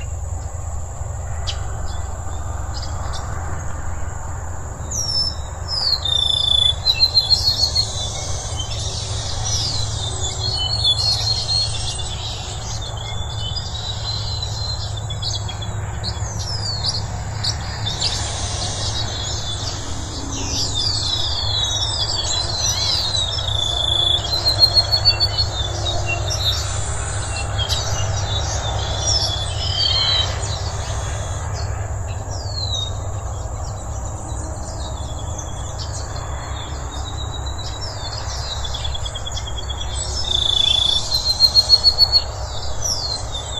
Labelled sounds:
Yellow-hooded Blackbird (Chrysomus icterocephalus)